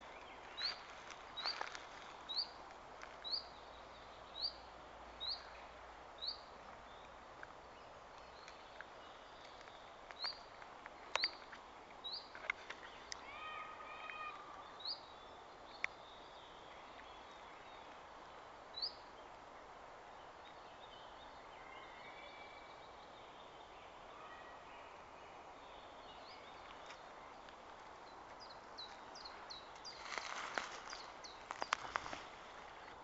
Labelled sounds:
Common Chiffchaff (Phylloscopus collybita)
- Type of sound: call
- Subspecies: abietinus
- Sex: male
- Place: Urzhumka, Zvenigovsky District, Mari El Republic, Russian Federation
- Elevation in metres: 60
- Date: 2013-05-09 10:00